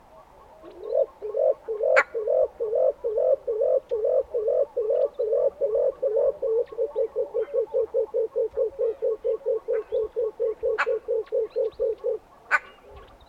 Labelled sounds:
White-winged Collared Dove (Streptopelia reichenowi)
- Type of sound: song
- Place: River Crossing near Dawa River, Ethiopia
- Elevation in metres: 970
- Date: 2011-02-07 08:00